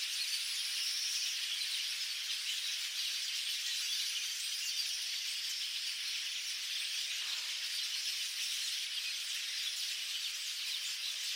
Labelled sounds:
Village Weaver (Ploceus cucullatus)
- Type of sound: call